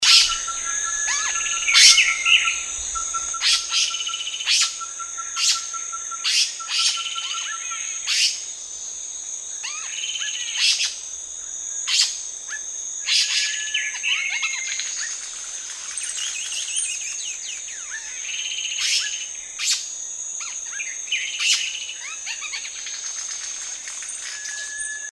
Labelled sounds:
Blue-billed Malimbe (Malimbus nitens)
- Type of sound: call
- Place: Korup National Park, Cameroon
- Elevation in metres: 100
- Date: 2012-03-30